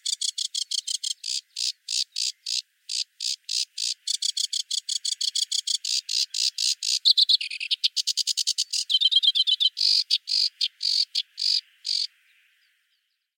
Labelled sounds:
Sedge Warbler (Acrocephalus schoenobaenus)
- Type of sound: song